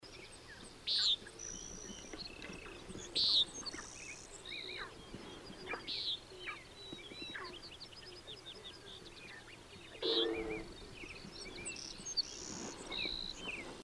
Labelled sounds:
Common Nighthawk (Chordeiles minor)
- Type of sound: call
- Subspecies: sennetti
- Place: Old Post No. 43 (near Fir Mountain), Division No. 3, Saskatchewan, Canada
- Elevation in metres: 850
- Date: 2014-06-08 04:17